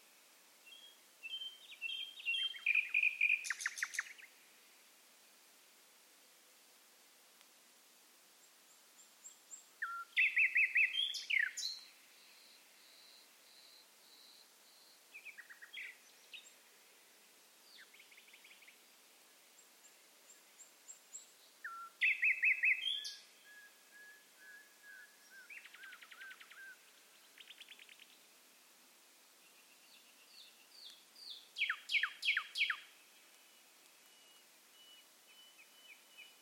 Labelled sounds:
Common Nightingale (Luscinia megarhynchos)
- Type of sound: song